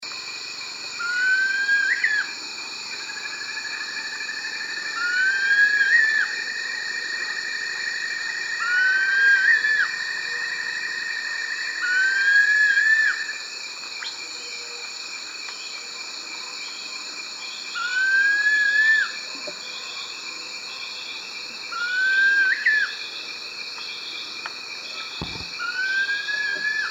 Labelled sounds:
Rufous-tailed Flatbill (Ramphotrigon ruficauda)
- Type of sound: song
- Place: Reserva Extrativista Alto Juruá. Foz do Breu, Brazil
- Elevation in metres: 240
- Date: 1999-09-15 07:30
- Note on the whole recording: terra firme forest - 6-7m above ground in open mid-storey - moving frequently from perch to perch